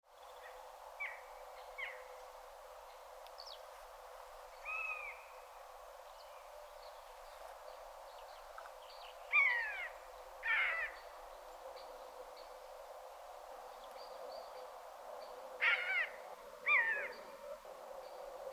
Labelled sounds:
Eurasian Jay (Garrulus glandarius)
- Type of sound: call, imitation
- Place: Gmina Lipowiec Kościelny, mławski, mazowieckie, Poland
- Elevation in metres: 160
- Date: 2017-02-26 10:30